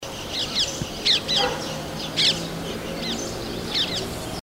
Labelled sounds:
Rose-ringed Parakeet (Psittacula krameri)
- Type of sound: flight call
- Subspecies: borealis
- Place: Shapura House, Bani Park, Jaipur, Rajastan, India
- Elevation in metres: 200
- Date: 2011-03-09
- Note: Given in flight as they flew over the hotel